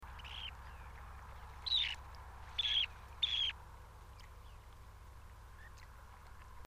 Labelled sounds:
Dunlin (Calidris alpina)
- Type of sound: call
- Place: Delmarva Peninsula (near Chincoteague), Accomack County, Virginia, United States
- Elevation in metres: 0
- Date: 2021-05-07 14:28